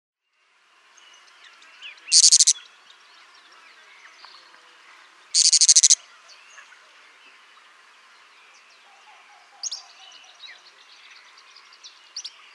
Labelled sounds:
Plain-mantled Tit-Spinetail (Leptasthenura aegithaloides)
- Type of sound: call
- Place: Parque Nacional La Campana, Sector Cajón, V Región, Chile
- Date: 2018-12-09 09:30